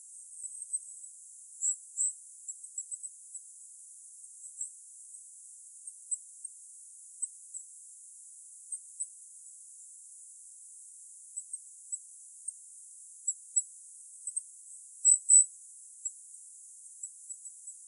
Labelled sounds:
Goldcrest (Regulus regulus)
- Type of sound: call